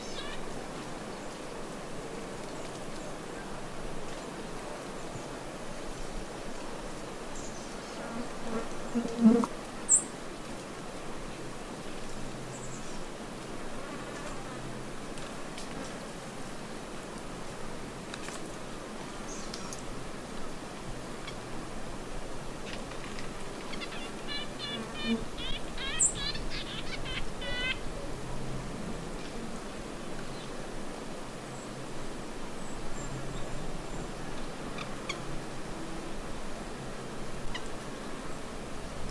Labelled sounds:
Red-breasted Nuthatch (Sitta canadensis)